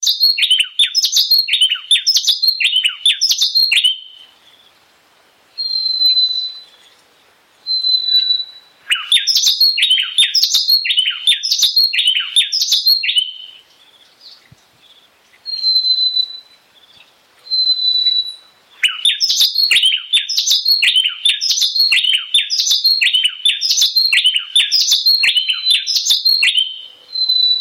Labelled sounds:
Riverside Wren (Cantorchilus semibadius)
- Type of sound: call
- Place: Wilson Botanical Garden, Las Cruces, Puntaneras, Costa Rica
- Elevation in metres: 1200
- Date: 2014-03-27 06:00